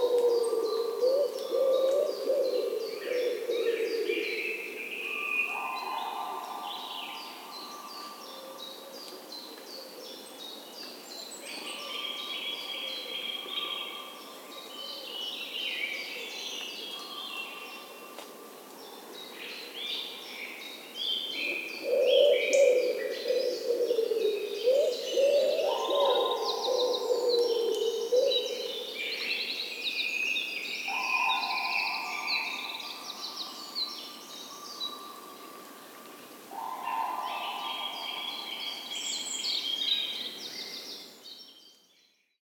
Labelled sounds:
Common Wood Pigeon (Columba palumbus)
- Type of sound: song